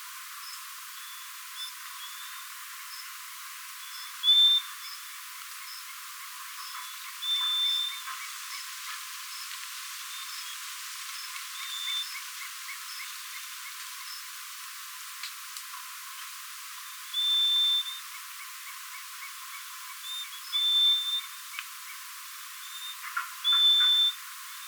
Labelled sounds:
Purple-throated Euphonia (Euphonia chlorotica)
- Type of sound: call